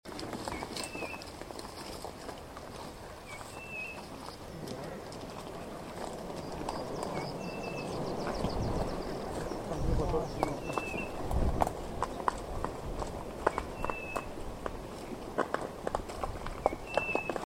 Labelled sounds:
Red-shouldered Vanga (Calicalicus rufocarpalis)
- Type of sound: call
- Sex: male
- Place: La Table, E of Toliara, Toliara Prov., Madagascar
- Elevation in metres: 100
- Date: 2013-11-16 15:00
- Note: The male was quite low down in thorn scrub